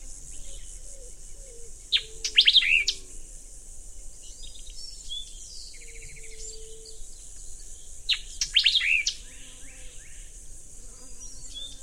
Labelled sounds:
White-eyed Vireo (Vireo griseus)
- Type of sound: song